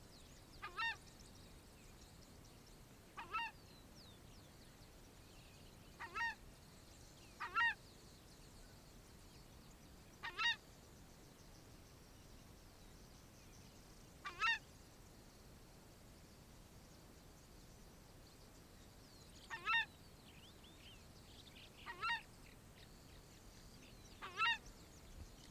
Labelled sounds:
Southern Screamer (Chauna torquata)
- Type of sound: song
- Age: adult
- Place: Cañada de las Ovejas, Colón, Entre Ríos, Argentina
- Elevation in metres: 30
- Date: 2022-10-01 10:00